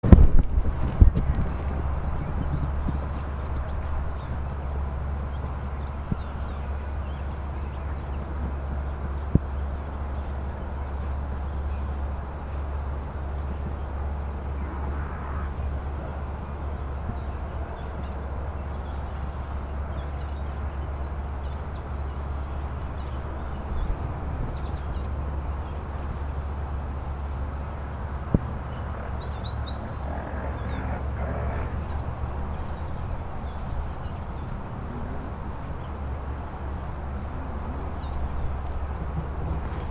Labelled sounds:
Great Tit (Parus major)
- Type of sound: call
- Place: parque del alamillo, sevilla, andalucía, Spain
- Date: 2014-01-27
- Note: Diferent type calls of two exemplars. Not filtered. Great park with natural vegetation. Varios tipos de llamadas de dos ejemplares. Sin filtrar. Gran parque periurbano con abundante vegetación autóptona de árboles y arbustos